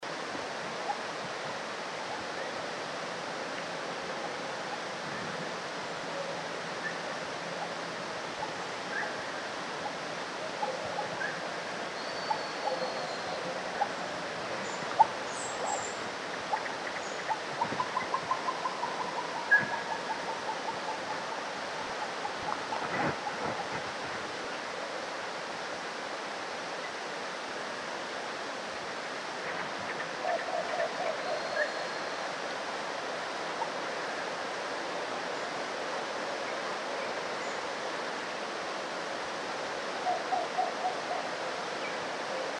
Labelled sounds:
White-throated Tapaculo (Scelorchilus albicollis)
- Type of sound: call, subsong
- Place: Parque Nacional La Campana, sector Granizo, Olmué, Quillota, Valparaíso, Chile
- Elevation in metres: 520
- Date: 2022-07-09 10:31
- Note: DCB 845-4c